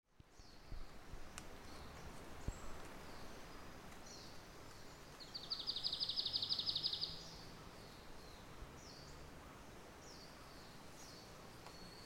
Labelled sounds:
Hume's Treecreeper (Certhia manipurensis)
- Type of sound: song
- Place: KM37.5 Jeep Track, Doi Inthanon National Park, Thailand
- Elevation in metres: 1700
- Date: 2008-11-09 09:30